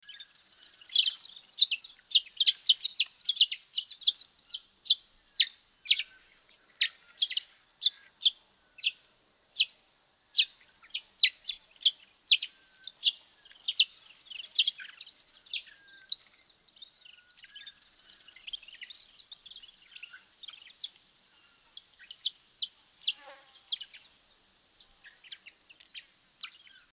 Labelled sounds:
White-plumed Honeyeater (Ptilotula penicillata)
- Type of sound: call
- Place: Binya State Forest--Wattle Dam, New South Wales, Australia
- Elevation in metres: 180
- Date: 2016-01-12 19:30
- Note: various calls from a bird near a small pond in open, dry woodland